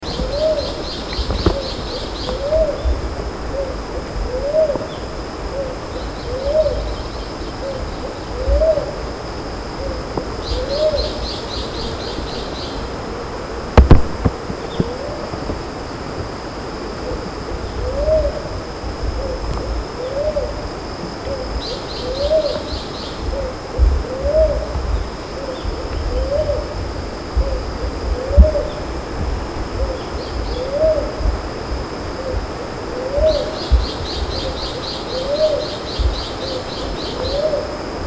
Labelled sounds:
Philippine Cuckoo-Dove (Macropygia tenuirostris)
- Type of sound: call
- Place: Babuyan Claro, Babuyan Islands, Philippines
- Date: 2004-01-04